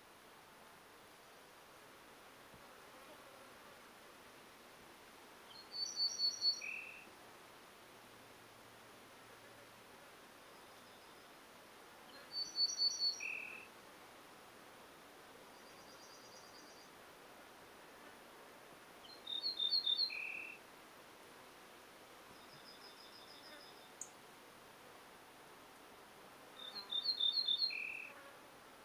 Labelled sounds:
Ortolan Bunting (Emberiza hortulana)
- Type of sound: song